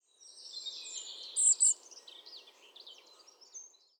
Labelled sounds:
Common Firecrest (Regulus ignicapilla)
- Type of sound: call
- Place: Arrondissement Turnhout (near Geel), Antwerpen, Vlaams Gewest, Belgium
- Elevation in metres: 20
- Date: 2022-03-03 09:10